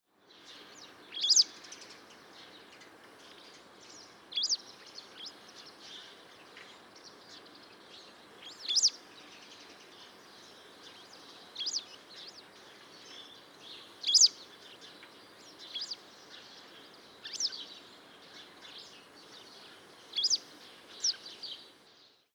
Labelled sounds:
White Wagtail (Motacilla alba)
- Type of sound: call
- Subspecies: personata
- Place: Babolsar, Mazandaran Province, Iran
- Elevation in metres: -20
- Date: 2017-04-17 07:00